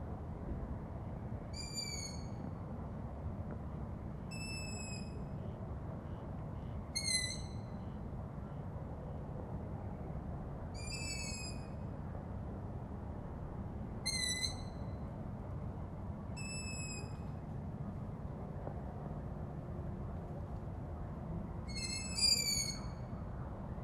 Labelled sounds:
Long-eared Owl (Asio otus)
- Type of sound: call